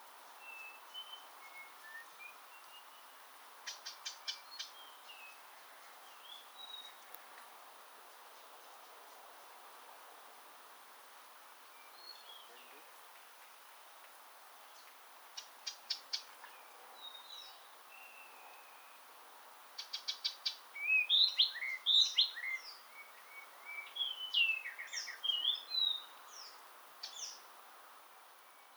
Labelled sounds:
Mountain Yellow Warbler (Iduna similis)
- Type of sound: song